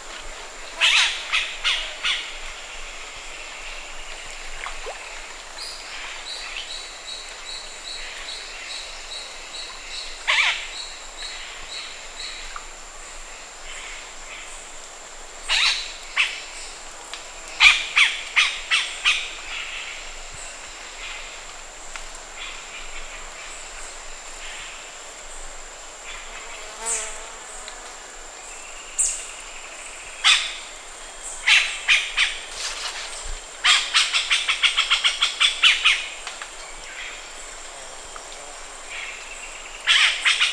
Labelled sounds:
Yellow-rumped Cacique (Cacicus cela)
- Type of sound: call